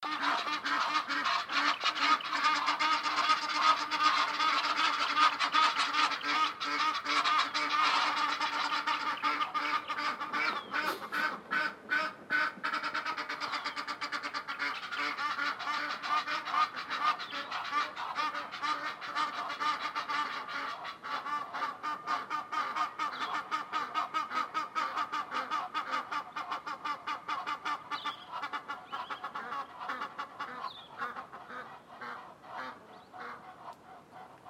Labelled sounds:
Egyptian Goose (Alopochen aegyptiaca)
- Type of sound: call
- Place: Port Alfred, Western District, Eastern Cape, South Africa
- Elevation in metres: 130
- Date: 2018-07-07 10:00
- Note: A group of Egyptian Geese having a territorial dispute with another one. They eventually chased it away from the cliff where they were sitting